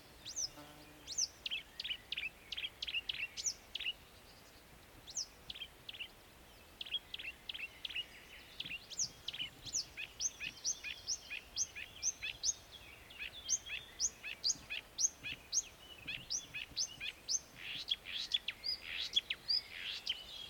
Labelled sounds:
Marsh Warbler (Acrocephalus palustris)
- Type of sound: song